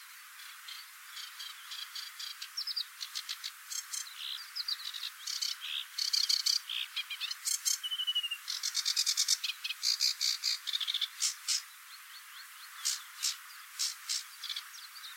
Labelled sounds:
Sedge Warbler (Acrocephalus schoenobaenus)
- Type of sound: song
- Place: Amsterdam, Amsterdam, Noord-Holland, Netherlands
- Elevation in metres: 0
- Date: 2012-04-12 13:00